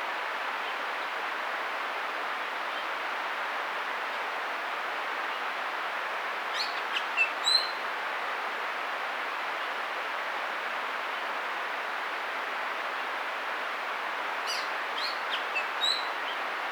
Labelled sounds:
Austral Blackbird (Curaeus curaeus)
- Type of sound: call, song
- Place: Puente Rio Colorado - San Jose de Maipo - RM - Chile, Chile
- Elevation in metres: 900
- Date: 2022-03-22 08:00